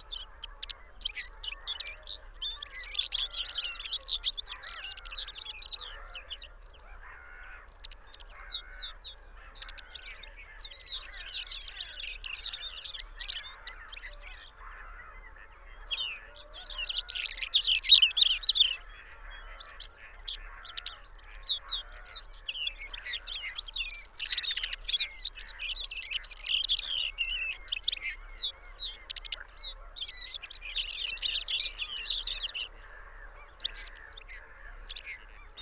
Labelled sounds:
Lapland Longspur (Calcarius lapponicus)
- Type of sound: song